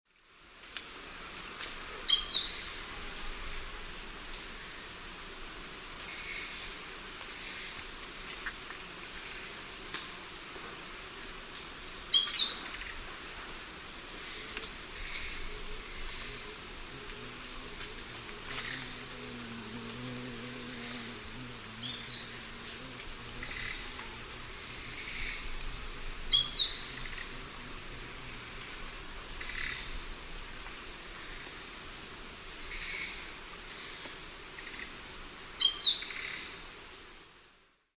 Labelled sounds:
Striolated Manakin (Machaeropterus striolatus)
- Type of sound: song
- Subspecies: striolatus
- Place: Orellana: Right (s) bank Río Napo opposite 'La Selva Lodge' and 'Sacha Lodge', Ecuador
- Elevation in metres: 235